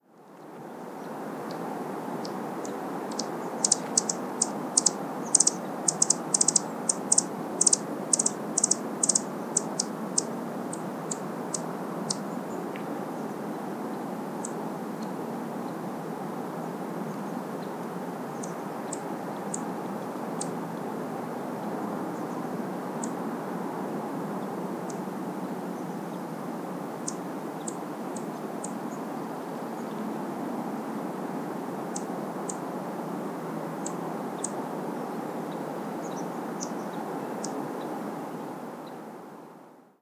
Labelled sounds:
Anna's Hummingbird (Calypte anna)
- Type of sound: call
- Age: adult
- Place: Cambria, San Luis Obispo County, California, United States
- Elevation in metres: 70
- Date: 2022-06-11 18:23
- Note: (iXY Röde cardioid stereo mic, iphone 5s, Voice Record Pro app)